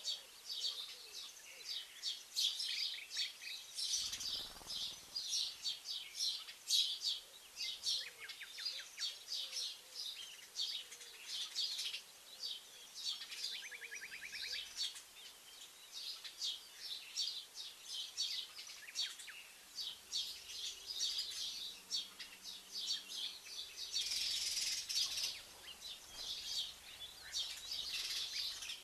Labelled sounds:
House Sparrow (Passer domesticus)